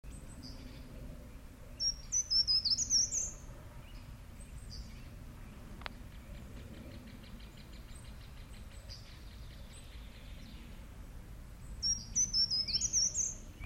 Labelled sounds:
Short-toed Treecreeper (Certhia brachydactyla)
- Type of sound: song
- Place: Gyula, Gyulai, Békés County, Hungary
- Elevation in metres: 25
- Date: 2017-03-17 10:30